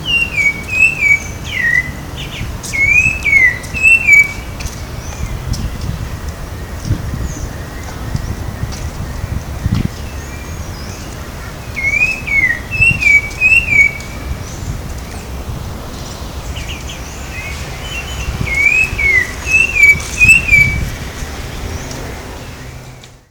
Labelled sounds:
Rufous-bellied Thrush (Turdus rufiventris)
- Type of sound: song